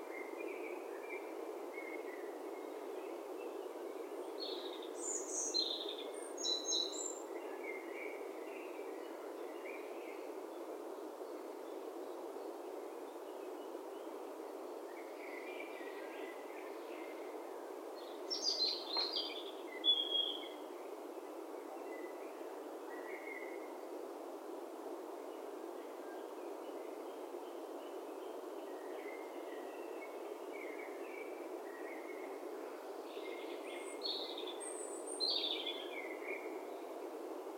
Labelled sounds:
European Robin (Erithacus rubecula)
- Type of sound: song